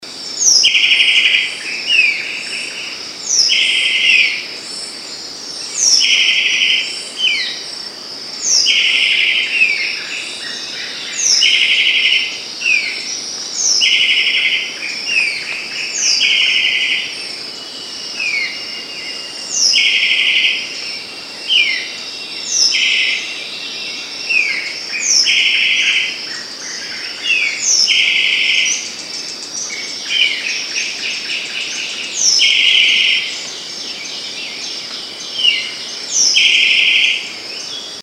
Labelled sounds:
White-breasted Wood Wren (Henicorhina leucosticta)
- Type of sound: song
- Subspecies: hauxwelli
- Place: Sucumbíos: Río Coca, Parroquia Simón Bolívar, 1100 m, Ecuador
- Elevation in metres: 1100
- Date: 2013-03-06
- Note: Originally labeled Henicorhina leucoptera